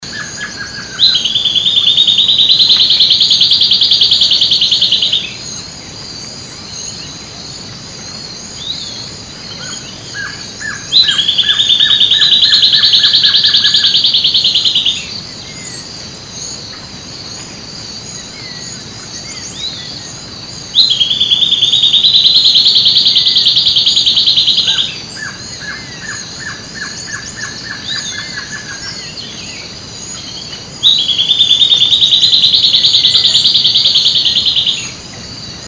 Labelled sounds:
Silvered Antbird (Sclateria naevia)
- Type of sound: song
- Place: left bank of the Amazon River, Óbidos, Pará state, Brazil
- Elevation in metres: 45
- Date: 2009-01-16 9:00
- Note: playback response, near water